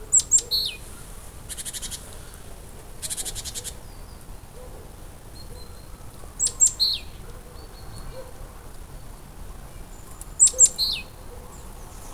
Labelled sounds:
Great Tit (Parus major)
- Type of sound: call